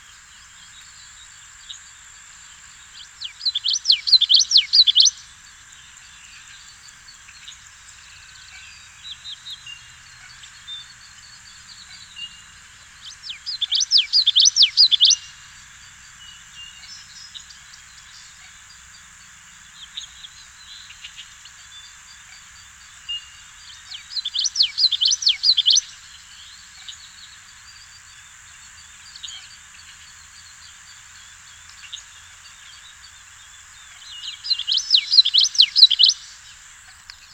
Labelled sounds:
Common Yellowthroat (Geothlypis trichas)